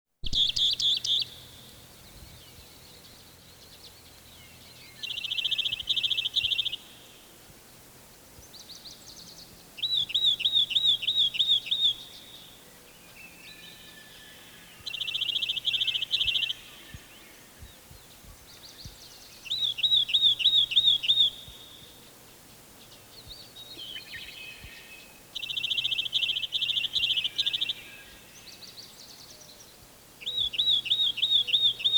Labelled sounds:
Rock Wren (Salpinctes obsoletus)
- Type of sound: song
- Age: adult
- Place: Deep Lake (Sun Lake), Washington, United States
- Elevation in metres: 400
- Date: 1990-05-25 08:00
- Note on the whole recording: Mono using single mic in parabola. Analog recording